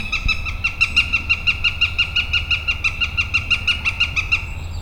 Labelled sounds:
Northern Goshawk (Accipiter gentilis)
- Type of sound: alarm call
- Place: Leśne ROD "Podlesie" (near Złotkowo), Poznański, wielkopolskie, Poland
- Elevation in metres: 120
- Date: 2019-05-23 20:00